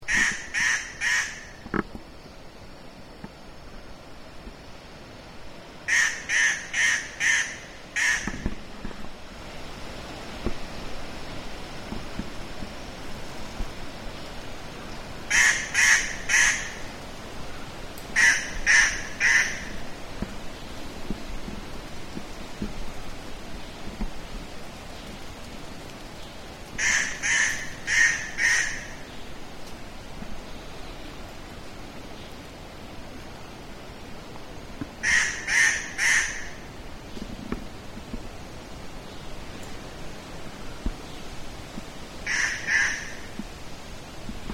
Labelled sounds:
Bornean Treepie (Dendrocitta cinerascens)
- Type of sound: call
- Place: Mount Kinabalu, Bukit Ular trail, Sabah, Borneo, Malaysia
- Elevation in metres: 1900
- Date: 2016-01-26 14:00